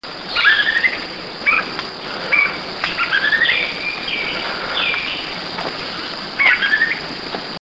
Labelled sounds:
Plain Antvireo (Dysithamnus mentalis)
- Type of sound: call
- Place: Brazil Fazenda Castanheiras (APA -Bororé - Colonia) São Paulo, SP, Brazil
- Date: 2009-02-18 07:00